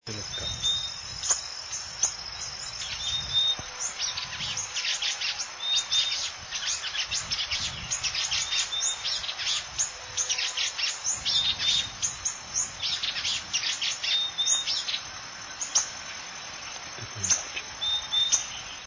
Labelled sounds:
Purple-throated Euphonia (Euphonia chlorotica)
- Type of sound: call, song
- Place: Hotel Flora y Fauna, Buena Vista, Ichilo, Departamento de Santa Cruz, Bolivia
- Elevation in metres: 380
- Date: 1998-10-10 07:30